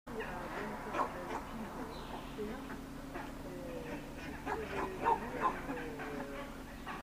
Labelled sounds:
Northern Bald Ibis (Geronticus eremita)
- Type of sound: call
- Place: frontera, cádiz, andalucía, Spain
- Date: 2017-03-01